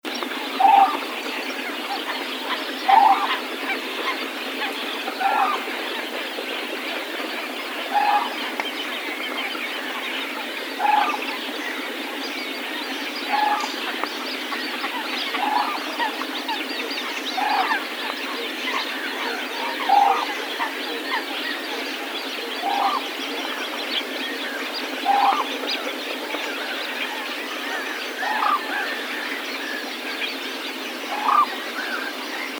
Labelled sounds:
White-naped Crane (Antigone vipio)
- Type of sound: call
- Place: Fujin Hei Yupao National Wetlands Park, Heilongjiang, China
- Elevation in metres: 60
- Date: 2012-07-04 04:00
- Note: Distant calls - although not seen, this species was seen in the reserve later on the same day, whereas no other crane species were recorded during the visit